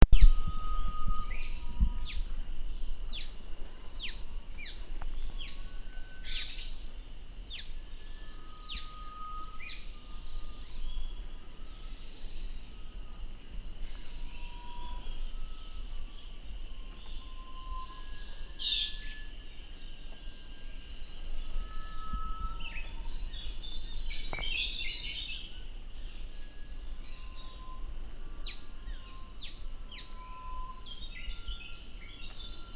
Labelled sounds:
Micronesian Starling (Aplonis opaca)
- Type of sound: call
- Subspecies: orii
- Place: Crocodile Road, Peleliu, Palau
- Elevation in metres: 10
- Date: 2012-11-24 07:00
- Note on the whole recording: Congregating in large tree, undercanopy